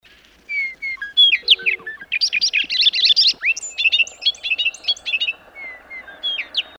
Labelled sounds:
Bobolink (Dolichonyx oryzivorus)
- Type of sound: flight song
- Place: Grasslands National Park of Canada (near Val Marie), Division No. 4, Saskatchewan, Canada
- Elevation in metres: 800
- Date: 2014-06-06 20:56
- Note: taking off at sunset for one flight song